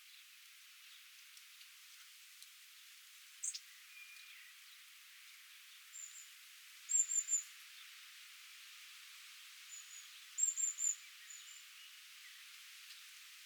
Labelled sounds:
Long-tailed Tit (Aegithalos caudatus)
- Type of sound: call